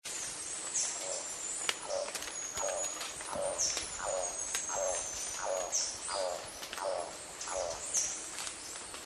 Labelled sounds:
Golden-collared Toucanet (Selenidera reinwardtii)
- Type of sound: song
- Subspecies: reinwardtii
- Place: Sector Colibrí, Cordillera del Cóndor (Zamora Chinchipe), Ecuador
- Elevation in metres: 1400
- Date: 2012-11-08 16:30